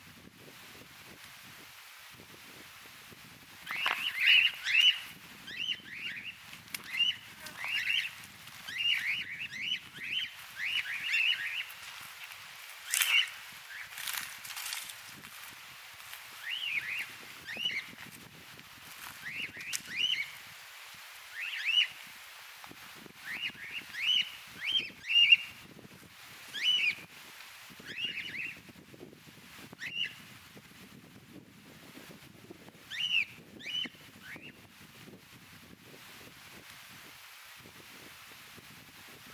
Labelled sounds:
Cockatiel (Nymphicus hollandicus)
- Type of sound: call
- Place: Pine Creek, Victoria - Daly Shire, Northern Territory, Australia
- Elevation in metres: 200
- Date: 2019-09-01 16:00